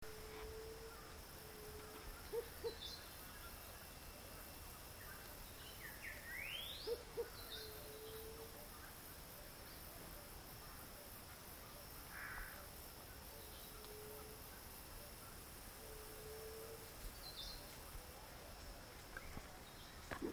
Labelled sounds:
Lesson's Motmot (Momotus lessonii)
- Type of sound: song
- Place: El Zamorano, San Antonio de Oriente, Departamento de Francisco Morazán, Honduras
- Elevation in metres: 750
- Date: 2017-08-27 08:00